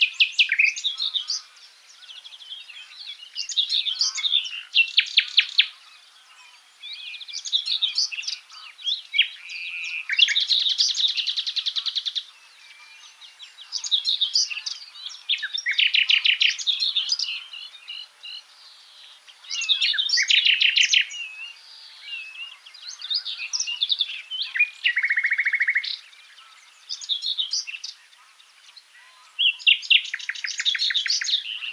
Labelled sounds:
Common Nightingale (Luscinia megarhynchos)
- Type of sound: song